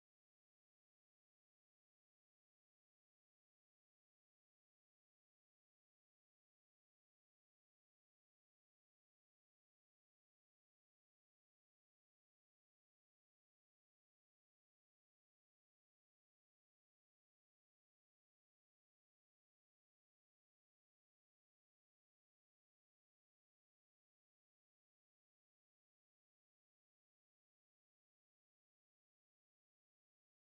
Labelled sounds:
Mourning Wheatear (Oenanthe lugens)
- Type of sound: song